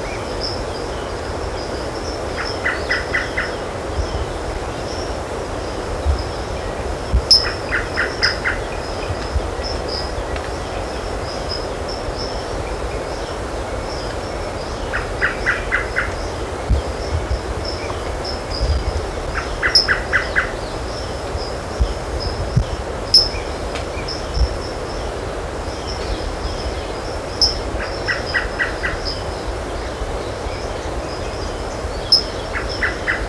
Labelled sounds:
Blackish Tapaculo (Scytalopus latrans)
- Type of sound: song